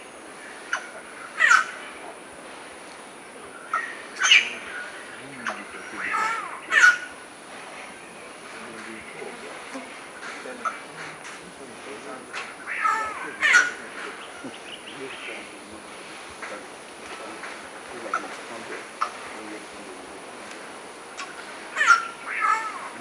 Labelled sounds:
Splendid Starling (Lamprotornis splendidus)
- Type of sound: song